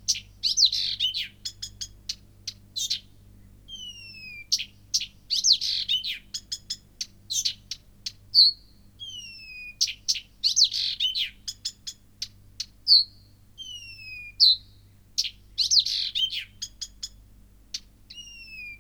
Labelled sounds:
Blyth's Reed Warbler (Acrocephalus dumetorum)